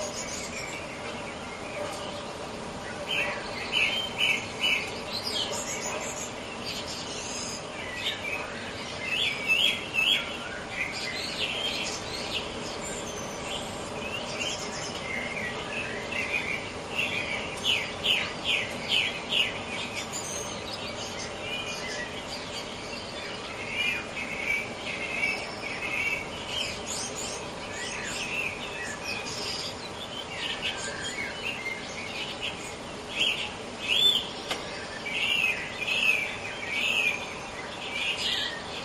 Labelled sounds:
Song Thrush (Turdus philomelos)
- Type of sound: song